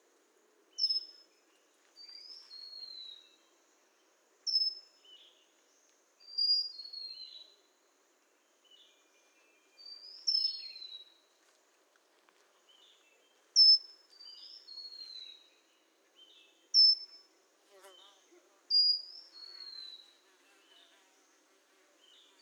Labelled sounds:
Pygmy Cupwing (Pnoepyga pusilla)
- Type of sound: song
- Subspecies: pusilla
- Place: Tai Po Kau, New Territories, Hong Kong, China
- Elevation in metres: 160
- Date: 2012-05-06 11:30
- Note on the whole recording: Evergreen broadleaf secondary forest near stream. 12dB HP 1kHz